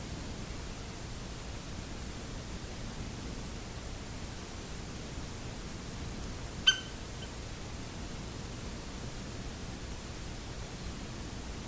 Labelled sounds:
Lineated Woodpecker (Dryocopus lineatus)